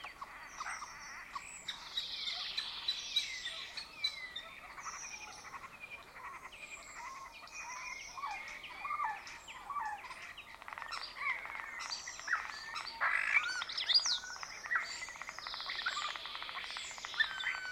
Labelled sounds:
Common Starling (Sturnus vulgaris)
- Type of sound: song